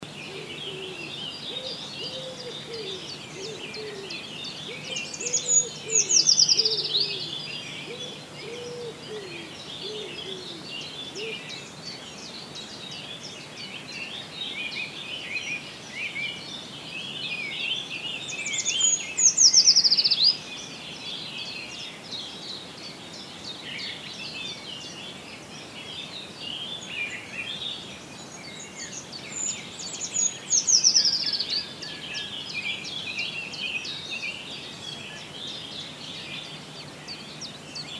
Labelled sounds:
Eurasian Treecreeper (Certhia familiaris)
- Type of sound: song
- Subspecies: familiaris
- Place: Hallands Väderö, Sweden
- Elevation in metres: 5
- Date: 2023-05-20 06:25